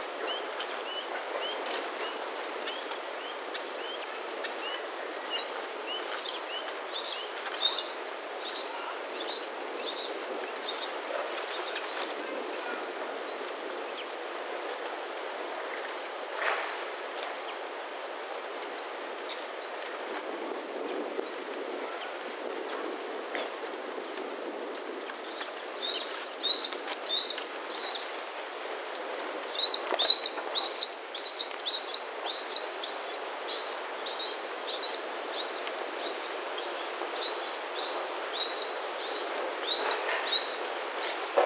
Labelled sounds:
Crested Goshawk (Accipiter trivirgatus)
- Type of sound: call